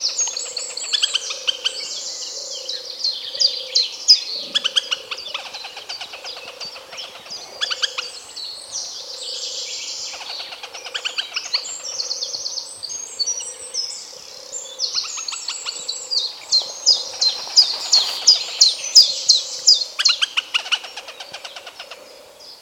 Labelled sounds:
Hen Harrier (Circus cyaneus)
- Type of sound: alarm call
- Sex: female, male
- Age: adult
- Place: Plumelec, Morbihan, Bretagne, France
- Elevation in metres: 150
- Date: 2020-06-28 09:58
- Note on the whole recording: !!!! too close nest....quickly leave !!!!